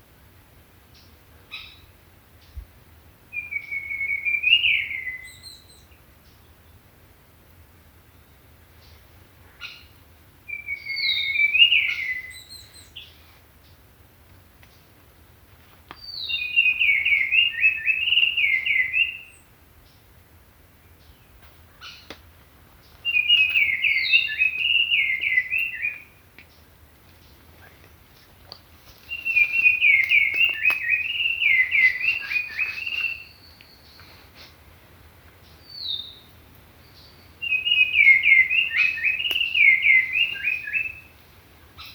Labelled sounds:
Orange Ground Thrush (Geokichla gurneyi)